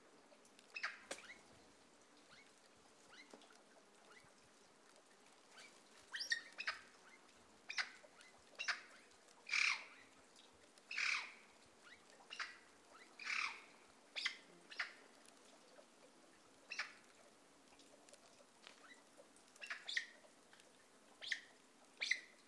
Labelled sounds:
Black-throated Magpie-Jay (Calocitta colliei)
- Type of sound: call